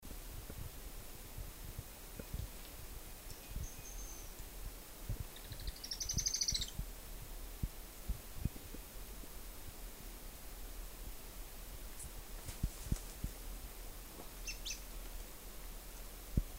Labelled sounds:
Streak-capped Spinetail (Cranioleuca hellmayri)
- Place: RNA El Dorado, Sierra de Santa Marta, Magdalena, Colombia
- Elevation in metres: 2100
- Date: 2009-12-15 6:50